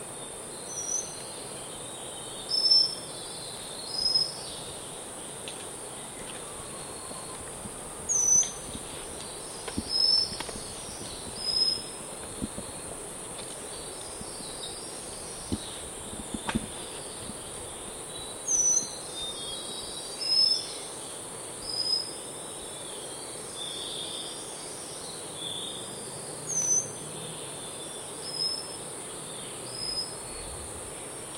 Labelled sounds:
Pygmy Cupwing (Pnoepyga pusilla)
- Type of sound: song
- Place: Gede Pangrango National Park, West Java Province, Java, Indonesia
- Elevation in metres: 1700
- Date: 2015-03-01 10:30